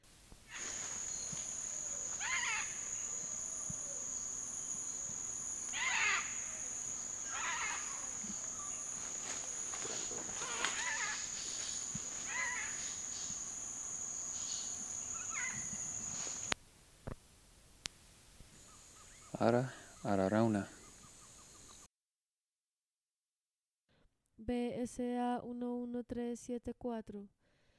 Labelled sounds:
Blue-and-yellow Macaw (Ara ararauna)
- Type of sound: call
- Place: Huila, San Agustin, Colombia
- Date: 1990-12-17